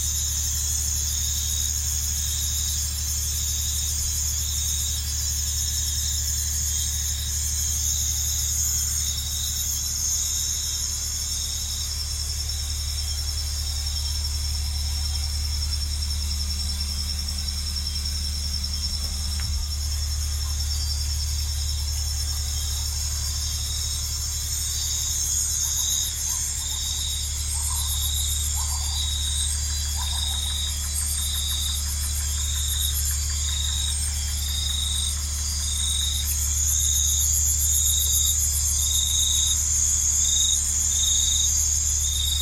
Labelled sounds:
Swamp Nightjar (Caprimulgus natalensis)